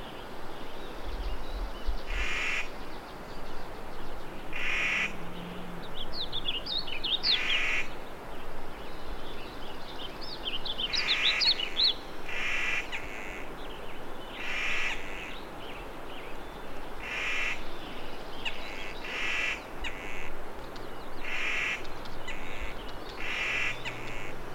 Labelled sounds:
Clark's Nutcracker (Nucifraga columbiana)
- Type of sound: call